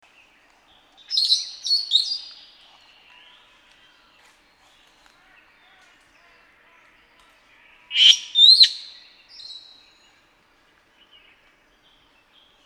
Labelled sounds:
Yellow-fronted Parrot (Poicephalus flavifrons)
- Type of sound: call
- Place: Wondo Genet, Ethiopia
- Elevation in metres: 1900
- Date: 2014-12-30 07:30
- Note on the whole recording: natural vocalization; calls from a couple of the same birds as in XC266084